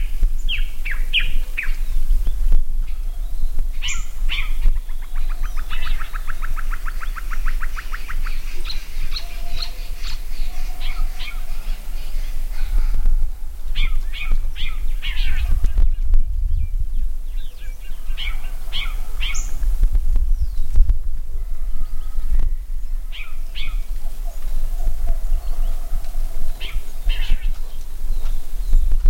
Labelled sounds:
White-edged Oriole (Icterus graceannae)
- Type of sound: song